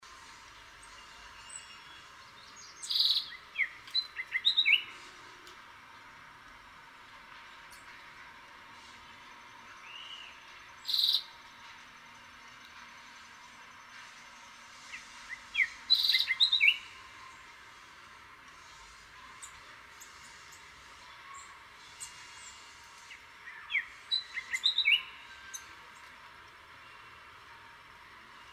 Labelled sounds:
Olivaceous Saltator (Saltator olivascens)
- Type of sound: song
- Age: adult
- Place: Fusagasugá, Cundinamarca, Barrio Manila, Colombia
- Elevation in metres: 1699
- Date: 2018-11-20 10:17